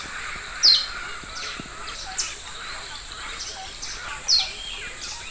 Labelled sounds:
Grey Seedeater (Sporophila intermedia)
- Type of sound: call
- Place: San Pablo marsh, Carabobo, Venezuela
- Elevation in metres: 0
- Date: 1996-11-10 07:00
- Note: ID certainty 100%. (Archiv. tape 47 side A track 6 seq. A)